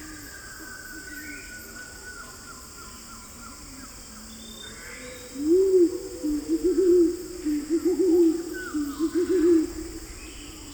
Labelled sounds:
Zoe's Imperial Pigeon (Ducula zoeae)
- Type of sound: song